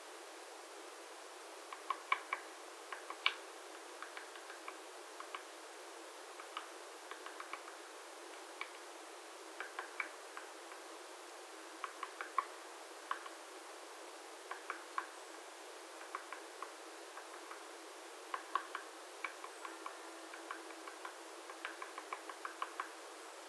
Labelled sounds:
Great Spotted Woodpecker (Dendrocopos major)